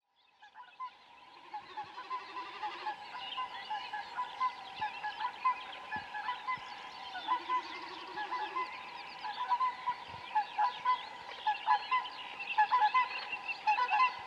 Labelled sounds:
Whooper Swan (Cygnus cygnus)
- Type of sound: flight call
- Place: Kangaslampi, Hamina, Kymenlaakso, Finland
- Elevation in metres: 50
- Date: 2021-04-22 07:30